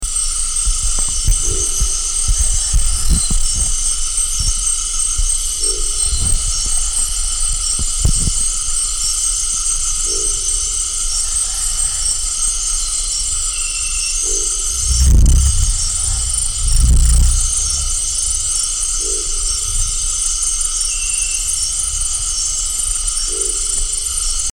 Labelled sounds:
Crested Owl (Lophostrix cristata)
- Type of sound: call
- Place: Shiripuno Amazon Lodge, Huaorani reserve, border of Orellana and Pastaza, Ecuador
- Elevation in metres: 350
- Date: 2005-05-20 19:00